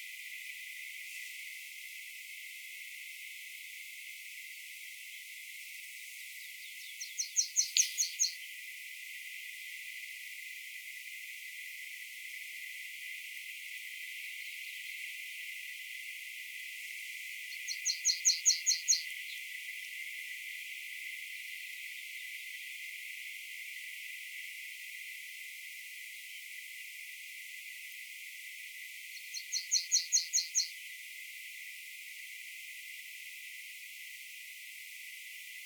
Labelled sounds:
White-capped Bunting (Emberiza stewarti)
- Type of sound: song